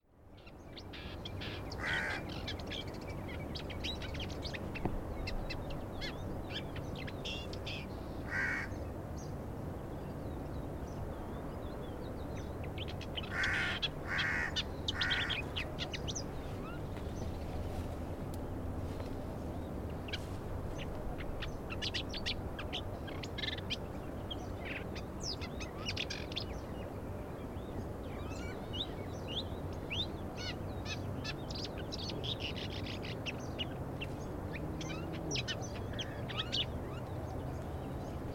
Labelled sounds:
Marsh Warbler (Acrocephalus palustris)
- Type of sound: song
- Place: Lulu Island, Abu Dhabi, United Arab Emirates
- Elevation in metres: 0
- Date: 2020-05-01 07:00
- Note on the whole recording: Quiet song (or subsong?) given by newly arrived migrant, singing from shrubby Salvadora bush. Mutiple others in same area